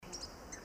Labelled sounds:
Bay-ringed Tyrannulet (Phylloscartes sylviolus)
- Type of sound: call
- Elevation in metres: 200
- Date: 1996-09-06 9:30
- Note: Notas "Chi-di, di" de contacto; corresponden a una serie de cortes de una misma grabación de varios minutos de una pareja en estrecho contacto, alimentándose a unos 15 m alto en copa de Peltophorum dubium